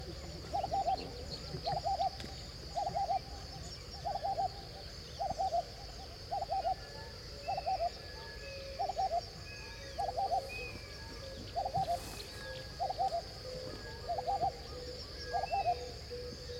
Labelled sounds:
Vinaceous Dove (Streptopelia vinacea)
- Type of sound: song
- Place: Jos Jarawa, Jos North, Plateau, Nigeria
- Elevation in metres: 1300
- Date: 2019-09-18 07:51